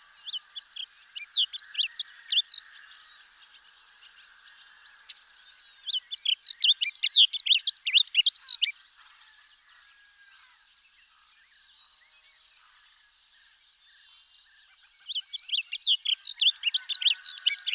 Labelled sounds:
Blue Grosbeak (Passerina caerulea)
- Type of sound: song